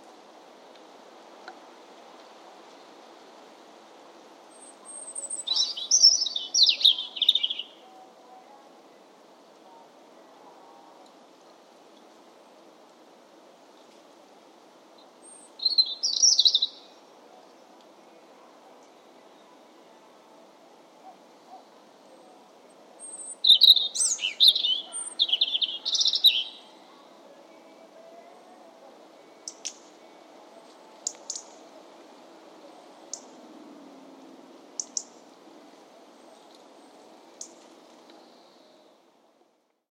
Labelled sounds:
European Robin (Erithacus rubecula)
- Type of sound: song